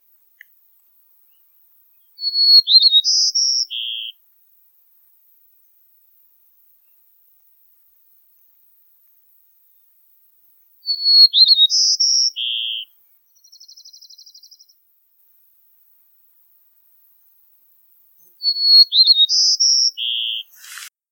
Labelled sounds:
White-crowned Sparrow (Zonotrichia leucophrys)
- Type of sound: song
- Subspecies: gambelii
- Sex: male
- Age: adult
- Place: Savage River Bridge Denali NP, Alaska, United States
- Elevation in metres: 800
- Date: 2019-06-11 15:00